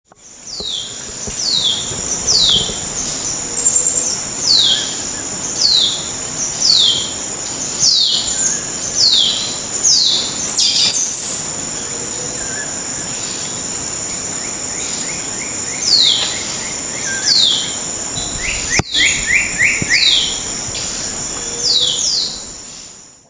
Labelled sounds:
White-throated Shrike-Tanager (Lanio leucothorax)
- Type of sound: call
- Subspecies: melanopygius
- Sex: male
- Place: Esquipulas, Quepos. Puntarenas, Costa Rica
- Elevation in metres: 260
- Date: 2017-04-05 16:30
- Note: A male calling naturally, part of a mixed flock where russet antshrike, white shoulder tanager, cocoa woodcreeper, sulphur rumped flycatcher and more where at